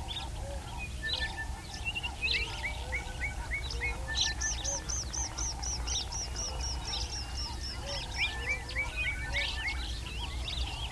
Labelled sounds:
Bokmakierie (Telophorus zeylonus)
- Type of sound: duet